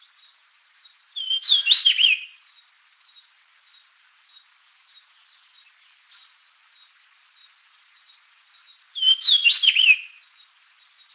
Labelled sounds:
Spot-breasted Wren (Pheugopedius maculipectus)
- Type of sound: song
- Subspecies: petersi
- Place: Finca Esperanza Verde, Matagalpa, Nicaragua
- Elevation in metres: 1100
- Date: 2011-08-07 09:00